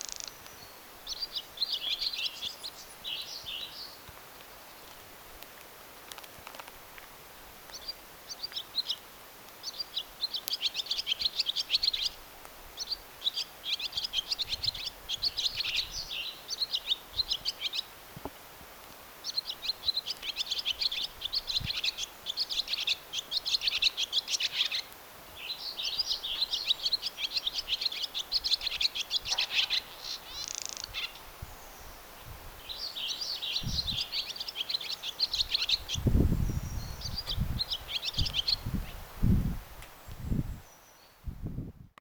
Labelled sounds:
Barn Swallow (Hirundo rustica)
- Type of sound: song